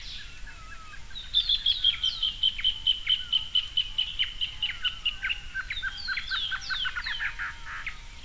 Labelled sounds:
Pale-legged Hornero (Furnarius leucopus)
- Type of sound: song
- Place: Boa Nova dry area, Bahia, Brazil
- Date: 2004-02-04 07:45
- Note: ID certainty 90%. (Archiv. tape 306 side B track 33 seq. B)